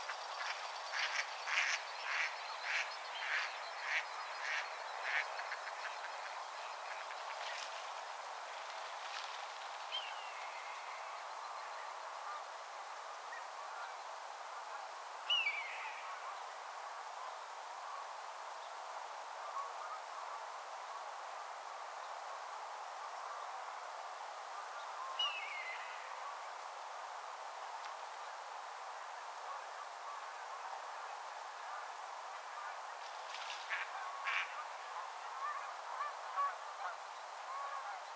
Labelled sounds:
Red-tailed Hawk (Buteo jamaicensis)
- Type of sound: call
- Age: adult
- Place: Smith Bybee Wetlands, North Portland, Multnomah County, Oregon, United States
- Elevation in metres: 0
- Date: 2020-12-11 15:00